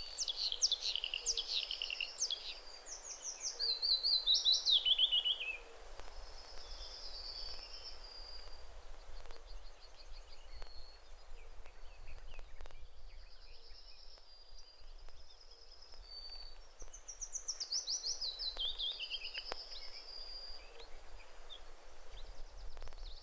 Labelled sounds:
Bluethroat (Luscinia svecica)
- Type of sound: song